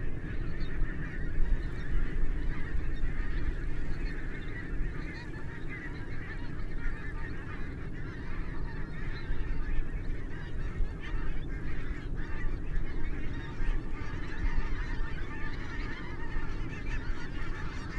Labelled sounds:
Pink-footed Goose (Anser brachyrhynchus)